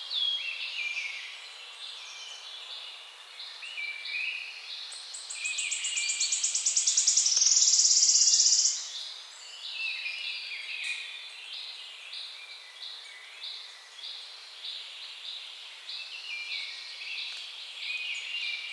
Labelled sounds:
Wood Warbler (Phylloscopus sibilatrix)
- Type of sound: song